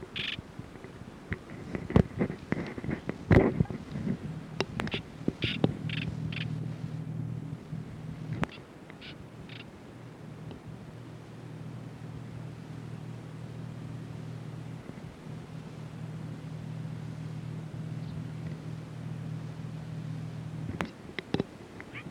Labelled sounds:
Northern Black Korhaan (Afrotis afraoides)
- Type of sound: call
- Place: Leeuwrand, Bloemfontein, Free State, South Africa
- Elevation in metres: 1400
- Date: 1989-08-14 09:00